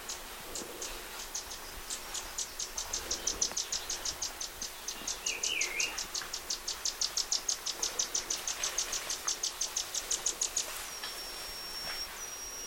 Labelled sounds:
Yellow-bellied Bush Warbler (Horornis acanthizoides)